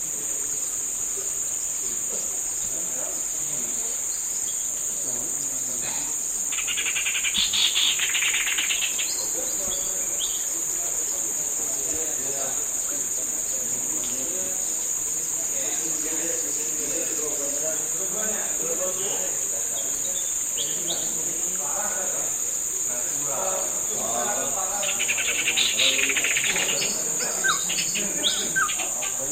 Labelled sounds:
Bold-striped Tit-Babbler (Mixornis bornensis)